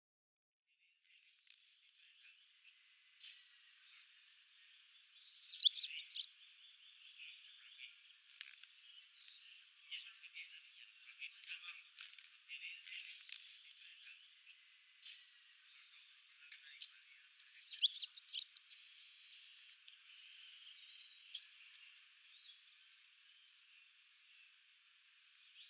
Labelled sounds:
Black-faced Grassquit (Melanospiza bicolor)
- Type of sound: song
- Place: Ibagué, Ibagué, Tolima, Colombia
- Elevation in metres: 1100
- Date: 2017-07-22 06:56